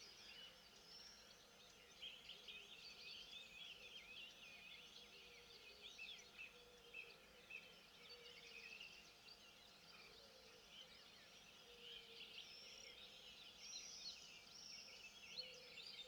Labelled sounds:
Common Swift (Apus apus)
- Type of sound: flight call